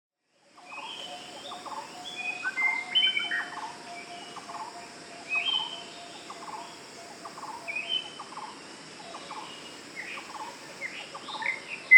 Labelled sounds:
Lesser Racket-tailed Drongo (Dicrurus remifer)
- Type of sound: song
- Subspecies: peracensis
- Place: Fraser's Hill, Pahang, Malaysia
- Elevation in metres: 1200
- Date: 2019-09-14 08:30